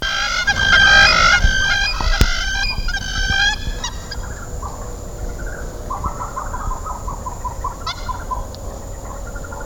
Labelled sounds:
Hamerkop (Scopus umbretta)
- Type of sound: Song?
- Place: Abuko Nature Reserve, Gambia
- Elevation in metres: 10
- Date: 1995-11-19
- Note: Two birds displaying